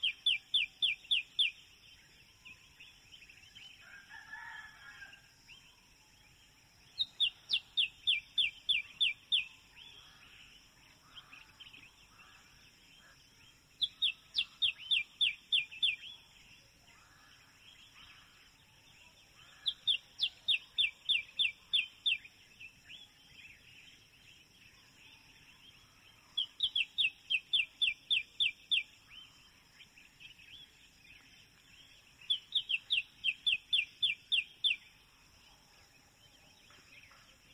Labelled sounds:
Splendid Sunbird (Cinnyris coccinigastrus)
- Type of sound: song